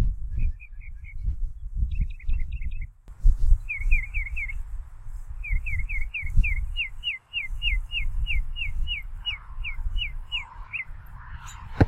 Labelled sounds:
Northern Mockingbird (Mimus polyglottos)
- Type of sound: song